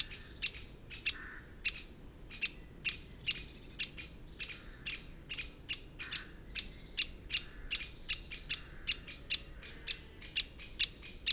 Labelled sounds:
Great Spotted Woodpecker (Dendrocopos major)